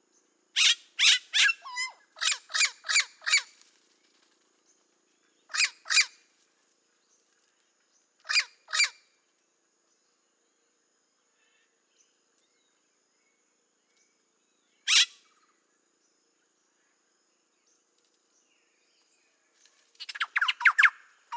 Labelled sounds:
Yellow-rumped Cacique (Cacicus cela)